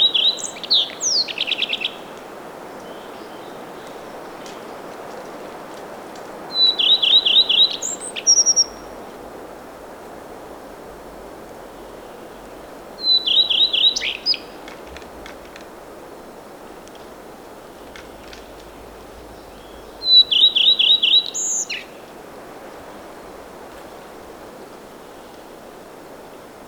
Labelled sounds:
Common Redstart (Phoenicurus phoenicurus)
- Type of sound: song